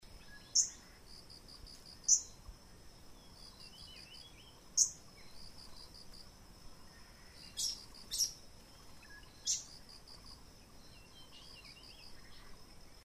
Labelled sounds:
Arctic Warbler (Phylloscopus borealis)
- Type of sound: call
- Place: Qimei, Ruisui Township, Hualien County, Taiwan
- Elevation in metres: 130
- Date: 2012-03-30 09:30
- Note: first 3 notes were typical to ssp. borealis, the later three were a bit unusual, needs discussion